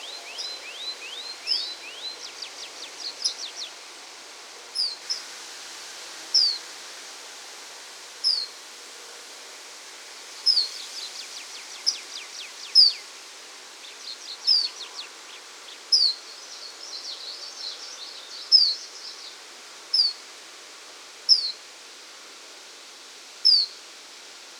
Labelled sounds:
Pine Bunting (Emberiza leucocephalos)
- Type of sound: call, flight call
- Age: juvenile
- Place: Shelekhov, Shelekhovsky District, Irkutskaya oblast', Russian Federation
- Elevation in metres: 460
- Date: 2019-06-28 12:00